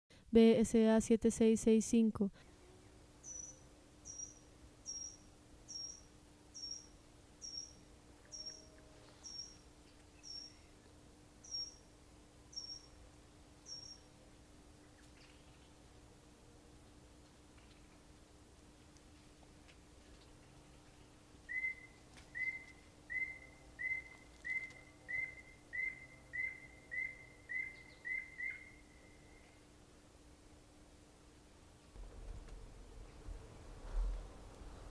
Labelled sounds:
Chestnut-naped Antpitta (Grallaria nuchalis)